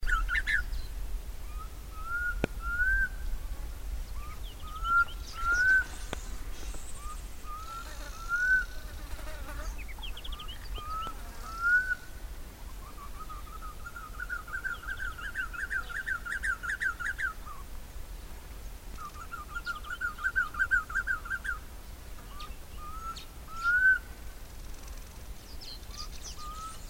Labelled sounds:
Black Cuckoo (Cuculus clamosus)
- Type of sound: call
- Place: Graaff-Reinet, Western District, Eastern Cape, South Africa
- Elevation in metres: 800
- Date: 2016-11-25 09:30